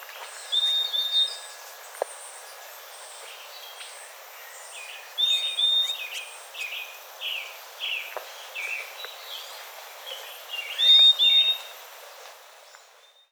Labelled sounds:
Purple-throated Euphonia (Euphonia chlorotica)
- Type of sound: call
- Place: Quebrada Mishquiyacu, Moyobamba, San Martin, Peru
- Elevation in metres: 1100
- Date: 2023-11-07 11:00